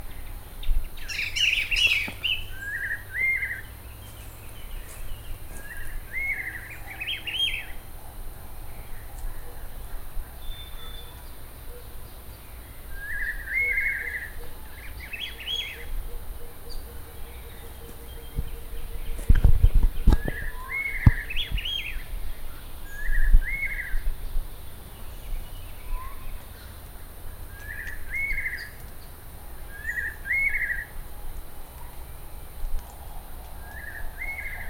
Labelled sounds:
Western Bearded Greenbul (Criniger barbatus)
- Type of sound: song
- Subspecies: barbatus
- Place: Western Area Forest Reserve, Sierra Leone
- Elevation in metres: 50
- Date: 2022-12-04 08:30